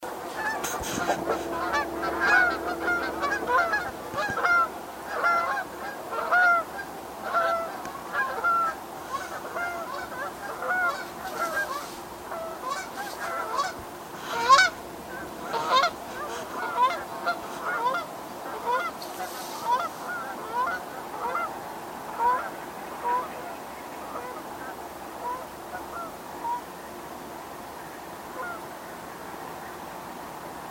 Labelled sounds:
Canada Goose (Branta canadensis)
- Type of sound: flight call
- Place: Croton Point Park, Croton-on-Hudson, Westchester County, New York, United States
- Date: 2013-02-04 16:30
- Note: Small flock